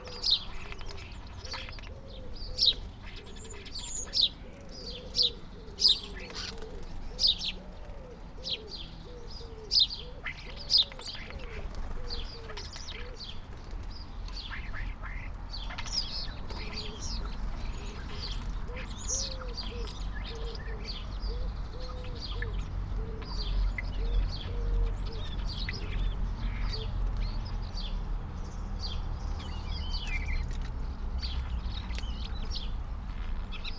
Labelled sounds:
Common Starling (Sturnus vulgaris)